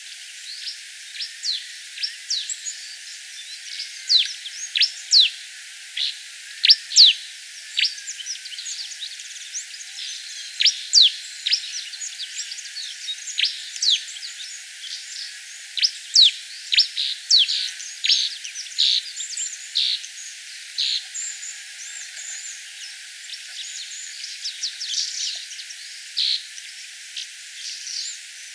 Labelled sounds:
Singing Cisticola (Cisticola cantans)
- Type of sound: song
- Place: Banda-cottage, forest edge, agricultur landscape, Mafwemiro forest, Mpwapwa, Dodoma Region, Tanzania
- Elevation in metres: 1864
- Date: 2019-06-17 10:21
- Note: Volume increase and high pass applied using Audacity. For the time being uploaded as Cisticola cantans but ID is uncertain!